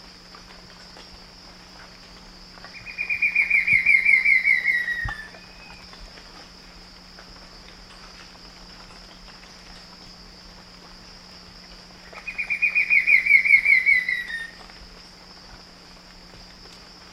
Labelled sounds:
Amazonian Barred Woodcreeper (Dendrocolaptes certhia)
- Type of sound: song